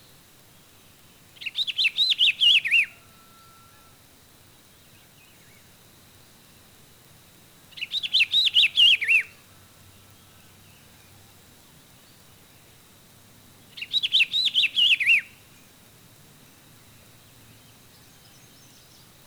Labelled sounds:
Rufous-browed Peppershrike (Cyclarhis gujanensis)
- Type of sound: song